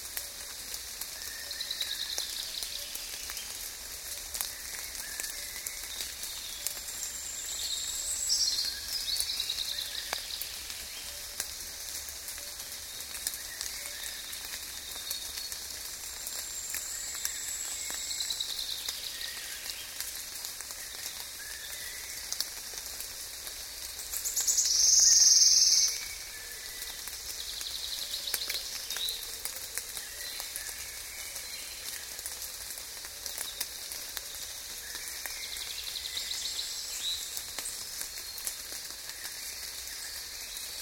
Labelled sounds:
Wood Warbler (Phylloscopus sibilatrix)
- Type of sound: song